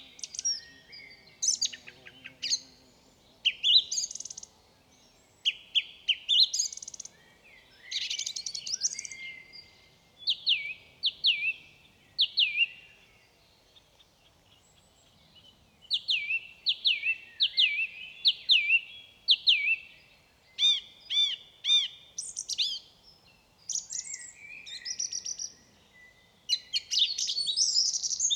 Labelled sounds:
Song Thrush (Turdus philomelos)
- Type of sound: song